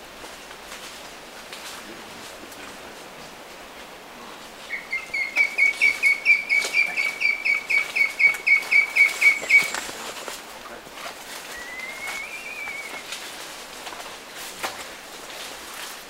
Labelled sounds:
Madagascar Wood Rail (Mentocrex kioloides)